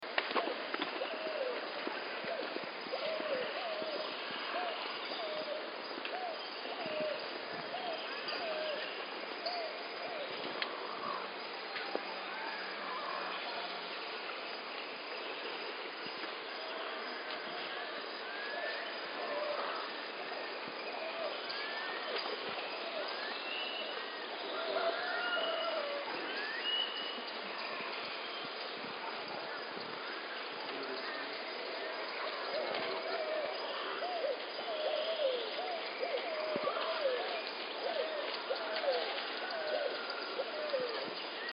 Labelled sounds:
Plain Pigeon (Patagioenas inornata)
- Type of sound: call
- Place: Road north of Najasa, Camaguey, Cuba
- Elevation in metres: 100
- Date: 2011-02-14 07:04